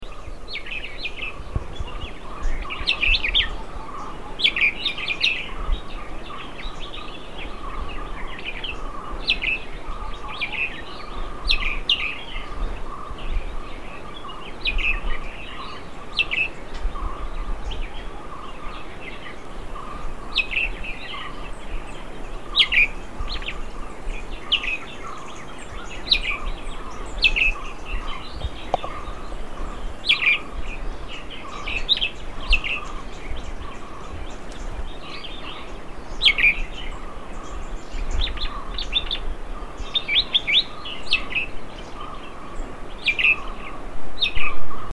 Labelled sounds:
Red-whiskered Bulbul (Pycnonotus jocosus)
- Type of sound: song?
- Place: Sighur Ghat road, Tamil Nadu, India
- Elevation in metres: 1500
- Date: 2010-01-22